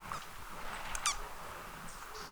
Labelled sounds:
Buff-winged Starfrontlet (Coeligena lutetiae)
- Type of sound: call
- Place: Zuro loma, Nono, Quito, Pichincha, Ecuador
- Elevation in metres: 3100
- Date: 2023-11-11 10:23